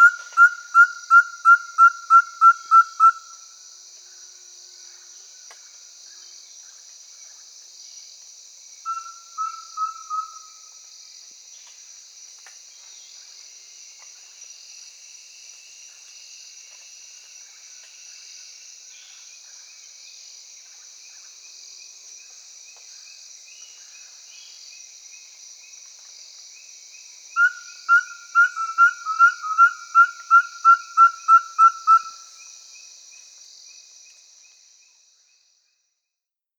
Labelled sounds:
Rusty-belted Tapaculo (Liosceles thoracicus)
- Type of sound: song